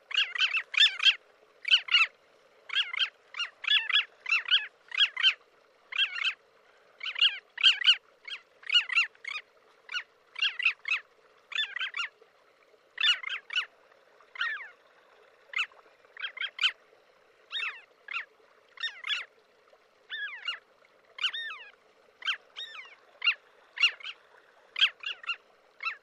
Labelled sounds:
Long-tailed Jaeger (Stercorarius longicaudus)
- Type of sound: allarmcall